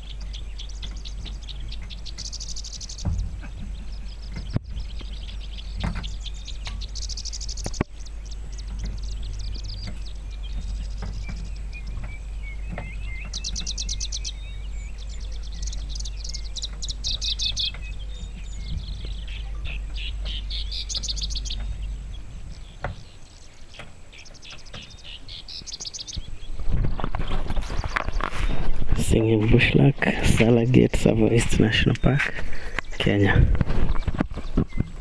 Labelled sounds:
Singing Bush Lark (Mirafra cantillans)
- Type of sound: song